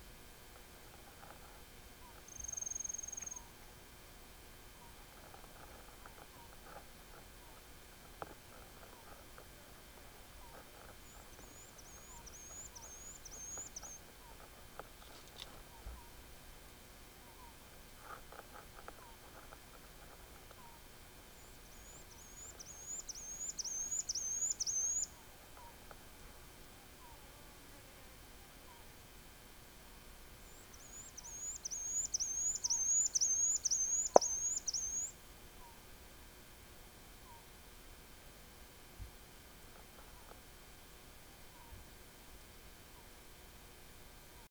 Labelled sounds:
Indochinese Bush Lark (Mirafra erythrocephala)
- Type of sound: song